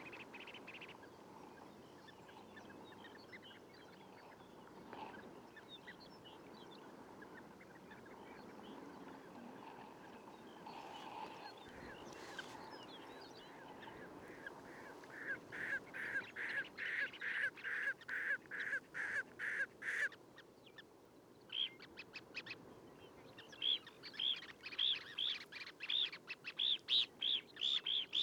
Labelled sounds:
Red Phalarope (Phalaropus fulicarius)
- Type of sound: song